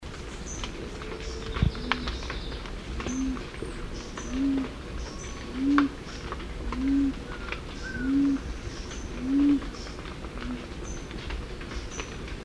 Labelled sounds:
Band-tailed Pigeon (Patagioenas fasciata)
- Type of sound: song
- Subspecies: albilinea
- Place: Loja: Celica mts.: w-slope between Celica and Guachanamá, Ecuador
- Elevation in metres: 2450
- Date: 1991-04-13 6:45